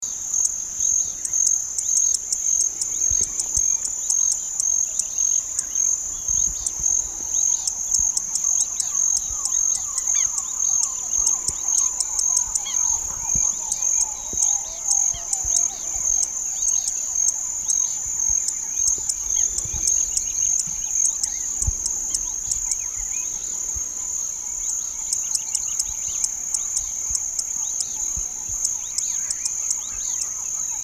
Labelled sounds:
Grassland Sparrow (Ammodramus humeralis)
- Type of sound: alarm call
- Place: Fazenda Fartura, Municipio de Santana do Araguaia, Pará, Brazil
- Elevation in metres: 190
- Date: 2008-05-09 08:14
- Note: on the ground of a graasland